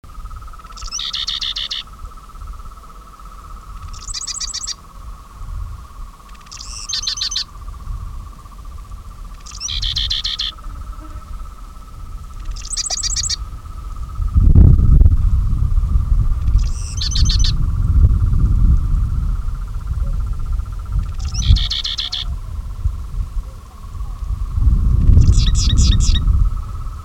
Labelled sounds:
Grass Wren (Cistothorus platensis)
- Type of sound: song
- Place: Along Road 40 on Salta / Tucumán border, Argentina
- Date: 1997-09-22
- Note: Several minutes after playback